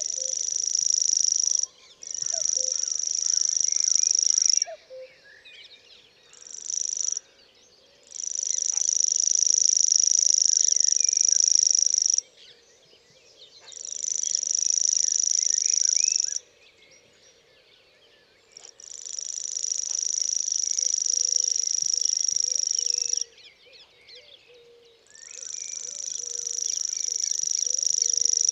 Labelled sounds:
Common Grasshopper Warbler (Locustella naevia)
- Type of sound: song